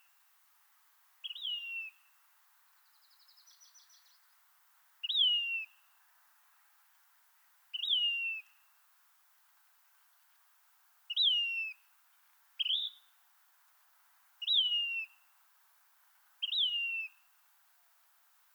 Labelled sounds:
Say's Phoebe (Sayornis saya)
- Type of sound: song